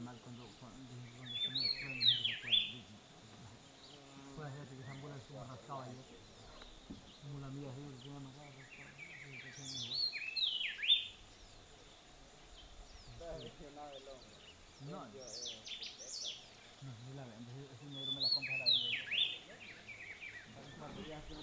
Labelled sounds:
Cabanis's Wren (Cantorchilus modestus)
- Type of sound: song